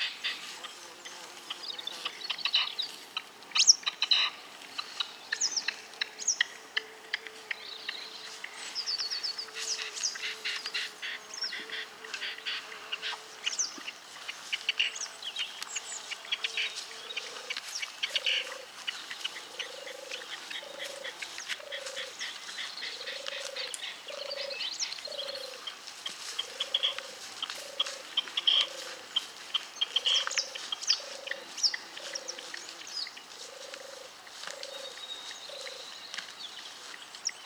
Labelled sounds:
Red-legged Partridge (Alectoris rufa)
- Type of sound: song